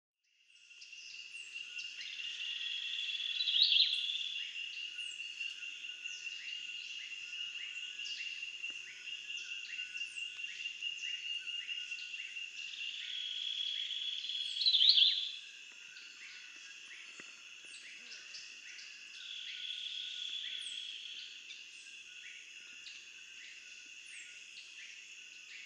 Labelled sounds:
Buff-cheeked Greenlet (Pachysylvia muscicapina)
- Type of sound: song
- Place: Mozeskreek area, W Suriname, Suriname
- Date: 2014-03-11 07:45